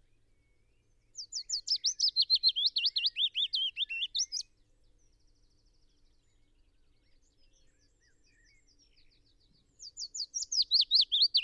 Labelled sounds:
Willow Warbler (Phylloscopus trochilus)
- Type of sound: song